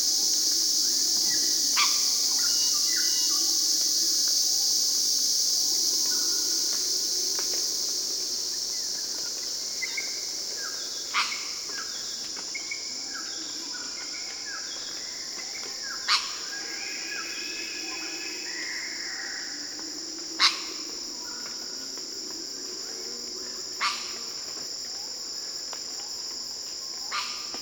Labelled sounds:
Halmahera Paradise-crow (Lycocorax pyrrhopterus)
- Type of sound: call